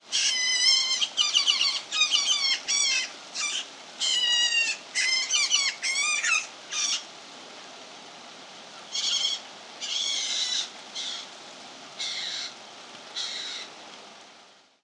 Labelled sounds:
Spotted Nutcracker (Nucifraga caryocatactes)
- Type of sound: begging call
- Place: Umeå stad, Västerbottens län, Sweden
- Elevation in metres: 10
- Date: 2022-07-09 12:00